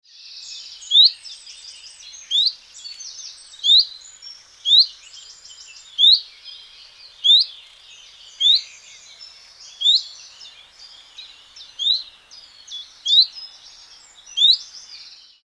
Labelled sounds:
Common Chiffchaff (Phylloscopus collybita)
- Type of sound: call
- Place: De Blankaart, Diksmuide, West-Vlaanderen, Belgium
- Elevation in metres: 0
- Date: 2019-04-29